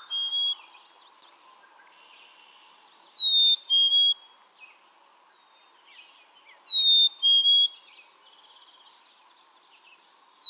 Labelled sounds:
Black-capped Chickadee (Poecile atricapillus)